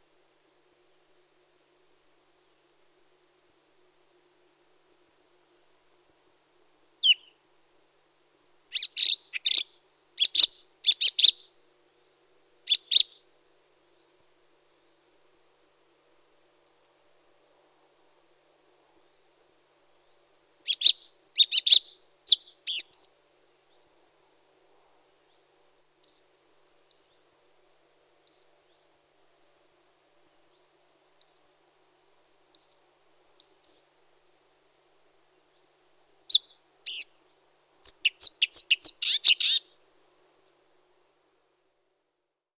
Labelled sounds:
Marsh Warbler (Acrocephalus palustris)
- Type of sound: song